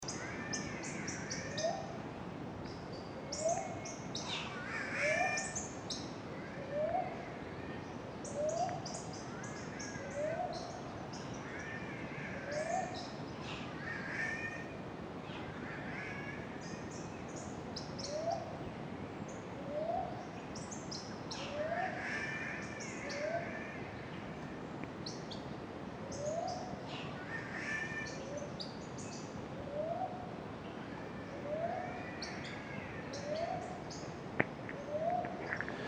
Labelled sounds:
Brown Cuckoo-Dove (Macropygia phasianella)
- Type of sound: song
- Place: Lamington National Park (near O'reilly), Queensland, Australia
- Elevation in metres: 900
- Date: 1992-12-03 07:10